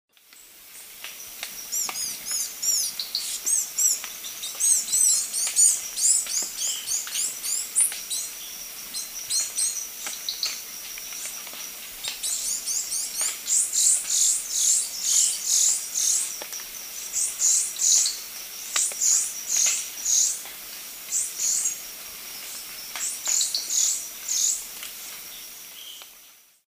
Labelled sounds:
Glistening-green Tanager (Chlorochrysa phoenicotis)
- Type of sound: begging call, call
- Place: Esmeraldas: San Vicente Alto, Cordillera de Lachas, Cotacachi-Cayapas Ecological Reserve, Ecuador
- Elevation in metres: 1750
- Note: Moore et al. 2013: Bird Sounds of Ecuador DVD agitated calls of adults, begging and gaping calls of a dependent juvenile (same birds as previous cut)